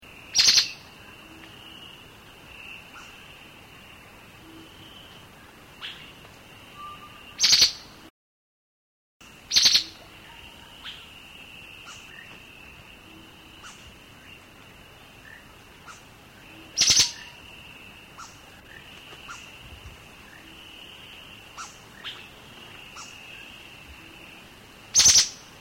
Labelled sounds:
Red-billed Scythebill (Campylorhamphus trochilirostris)
- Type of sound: alarm call
- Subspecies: devius
- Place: Serranías Beu & Chepete, Pilón Lajas Biosphere R., La Paz, Bolivia
- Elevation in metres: 750
- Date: 1998-09-16 16:15
- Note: After playback. At 1200 - 1300 m